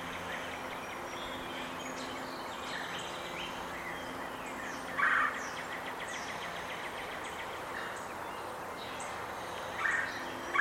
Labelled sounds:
Red-bellied Woodpecker (Melanerpes carolinus)
- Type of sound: call